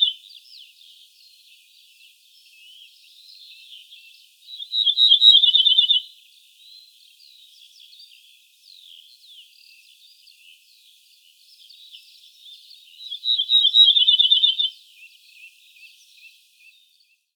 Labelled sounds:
Ortolan Bunting (Emberiza hortulana)
- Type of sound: song